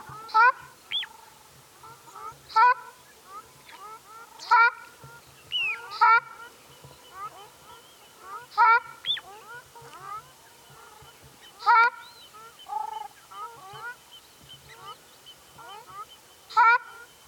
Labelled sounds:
Ruddy Shelduck (Tadorna ferruginea)
- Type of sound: call
- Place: Enjil Ikatarn, Province de Boulemane, Fès-Meknès, Morocco
- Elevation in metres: 1700
- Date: 2020-03-19 08:40